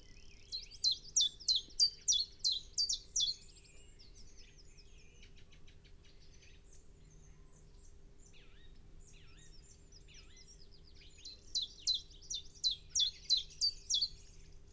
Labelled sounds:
Common Chiffchaff (Phylloscopus collybita)
- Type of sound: song